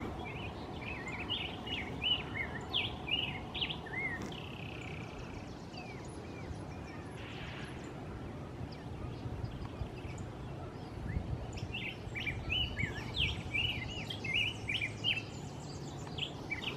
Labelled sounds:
Black-headed Grosbeak (Pheucticus melanocephalus)
- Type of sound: song
- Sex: male
- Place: San Francisco Peninsula (near Pacifica), San Mateo County, California, United States
- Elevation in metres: 70
- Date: 2020-04-22 09:30